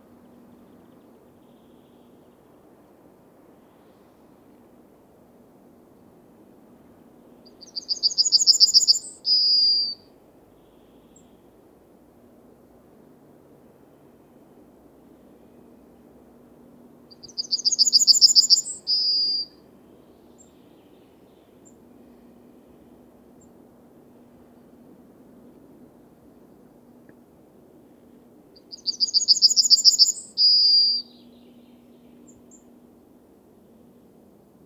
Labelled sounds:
Yellowhammer (Emberiza citrinella)
- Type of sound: song